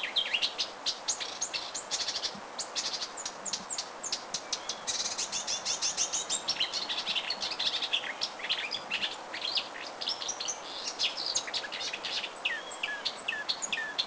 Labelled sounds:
Marsh Warbler (Acrocephalus palustris)
- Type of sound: song